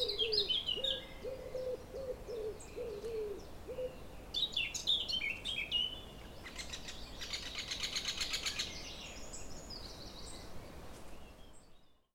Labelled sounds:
Great Spotted Woodpecker (Dendrocopos major)
- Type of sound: call